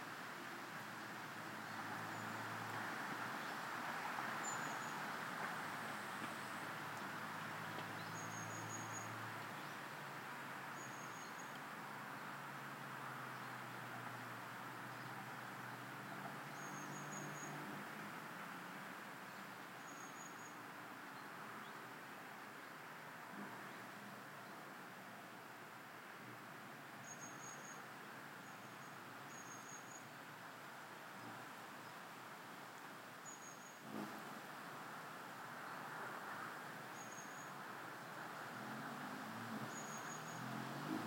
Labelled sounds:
Long-tailed Tit (Aegithalos caudatus)
- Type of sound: call